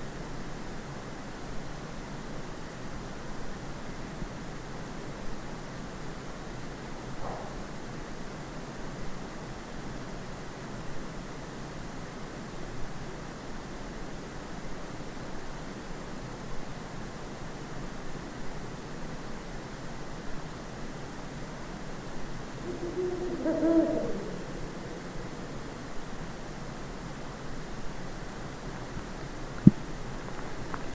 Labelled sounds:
Lesser Horned Owl (Bubo magellanicus)
- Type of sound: song